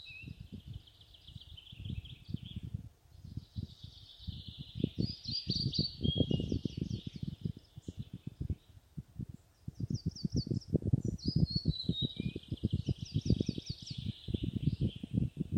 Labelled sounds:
European Pied Flycatcher (Ficedula hypoleuca)
- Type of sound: song